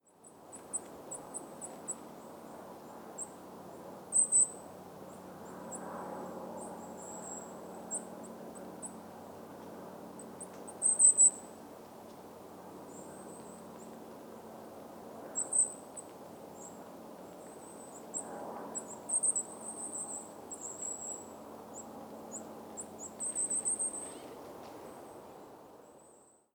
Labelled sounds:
Goldcrest (Regulus regulus)
- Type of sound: call
- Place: Gmina Wyry (near Wyry), Powiat mikołowski, Śląskie, Poland
- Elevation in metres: 260
- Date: 2020-11-05 08:30
- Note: Pine forest, ME 66, ZOOM H5